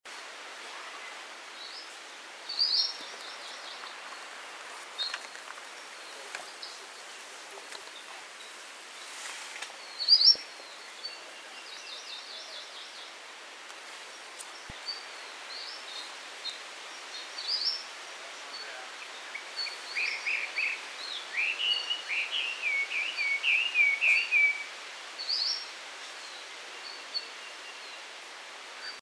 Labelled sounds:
Anianiau (Magumma parva)
- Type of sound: call
- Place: Alaka'i Swamp trail, Kaua'i, Hawaii, United States
- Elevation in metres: 1100
- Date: 2014-04-08 10:00